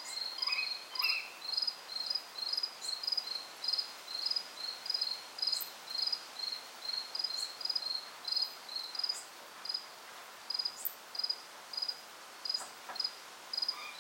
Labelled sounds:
Tawny Owl (Strix aluco)
- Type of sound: call